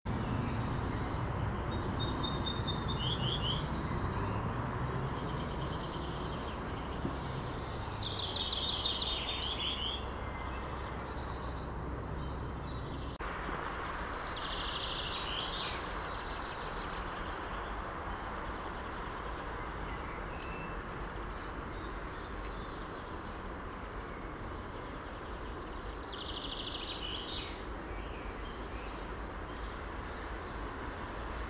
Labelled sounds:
Ortolan Bunting (Emberiza hortulana)
- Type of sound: song
- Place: Uppsala, Uppsala, Uppsala län, Sweden
- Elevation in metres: 40
- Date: 2016-05-24 11:30